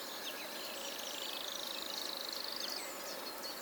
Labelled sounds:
Savi's Warbler (Locustella luscinioides)
- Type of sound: alarm call, song, subsong
- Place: Gif-sur-Yvette, Essonne, Île-de-France, France
- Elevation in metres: 70
- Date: 2020-05-28 21:30
- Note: Most likely made by Savi's but could also be Common Grasshopper - to be confirmed